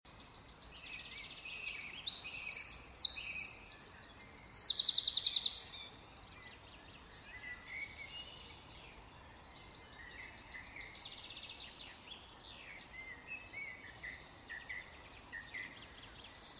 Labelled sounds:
Eurasian Wren (Troglodytes troglodytes)
- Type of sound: song
- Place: Königstuhl Heidelberg, Germany
- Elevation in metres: 350
- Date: 2018-05-10 17:30